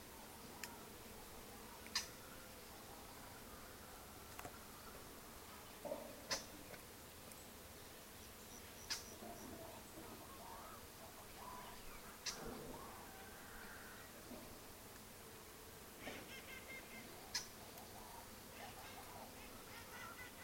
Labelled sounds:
Rufous-necked Foliage-gleaner (Syndactyla ruficollis)
- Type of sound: territorial vocalisation?